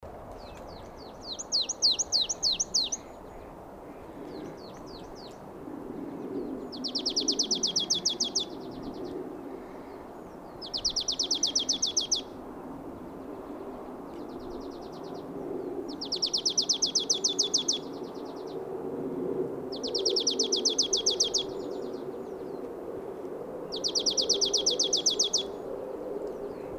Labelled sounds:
Marsh Tit (Poecile palustris)
- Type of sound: call, song
- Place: above Ötz, Ötztal, Tirol, Austria
- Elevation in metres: 850
- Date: 2011-02-23 13:26
- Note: bird seen, same bird as previous recording